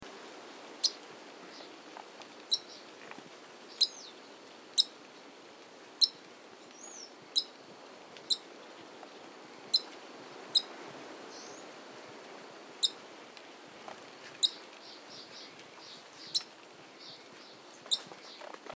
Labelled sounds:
Mottle-cheeked Tyrannulet (Phylloscartes ventralis)
- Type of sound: call
- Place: Between tanager camp and barbet camp, Ucayali Region, Peru
- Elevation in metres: 2000
- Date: 2013-09-30 09:04